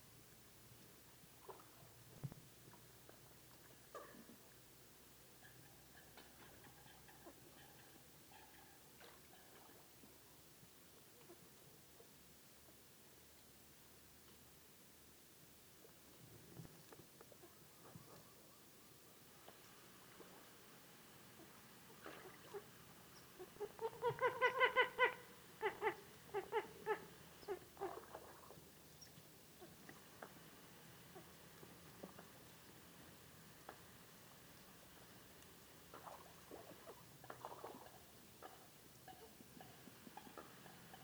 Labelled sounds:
Pied-billed Grebe (Podilymbus podiceps)